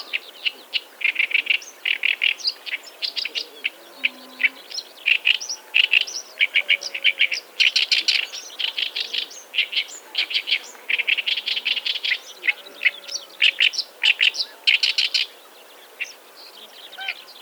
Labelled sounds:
Oriental Reed Warbler (Acrocephalus orientalis)
- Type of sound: song